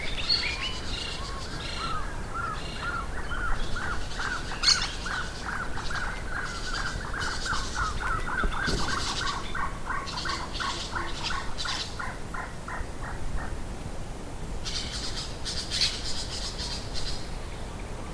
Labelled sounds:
Russet-throated Puffbird (Hypnelus ruficollis)
- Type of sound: flight call, song
- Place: Aparta Hotel el Oasis, Taganga, Santa Marta, Magdalena, Colombia
- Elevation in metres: 70
- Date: 2017-01-05 08:00
- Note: One male seen and heard, but probably more individuals, at forest edge of dry forest. Recording distance was 7 meters